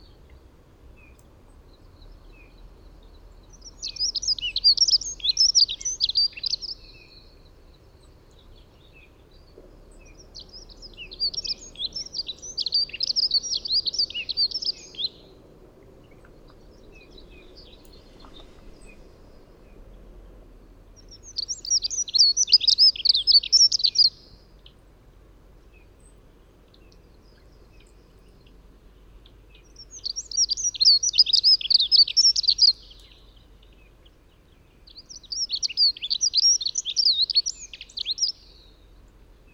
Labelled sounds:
Dunnock (Prunella modularis)
- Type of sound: song